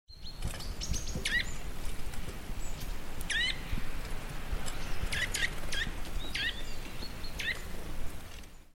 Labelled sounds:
Eurasian Nuthatch (Sitta europaea)
- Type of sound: alarm call
- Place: Tiuruniemi, Lappeenranta, South Karelia, Finland
- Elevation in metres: 80
- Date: 2011-10-15